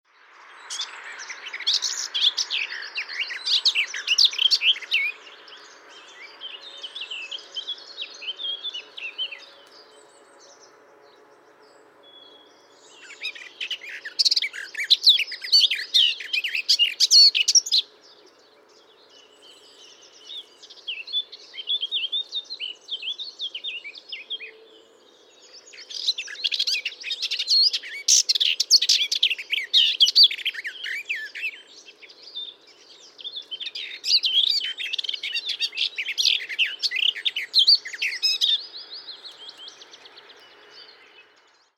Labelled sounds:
Garden Warbler (Sylvia borin)
- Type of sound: song
- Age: adult
- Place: Geel, Antwerpen, Vlaanderen, Belgium
- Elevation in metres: 10
- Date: 2020-05-07 08:00